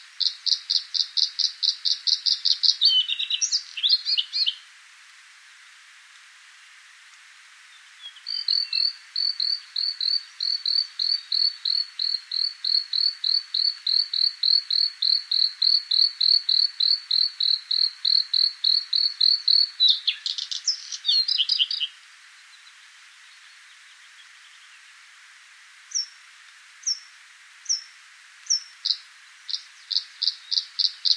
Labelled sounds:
Bluethroat (Luscinia svecica)
- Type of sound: song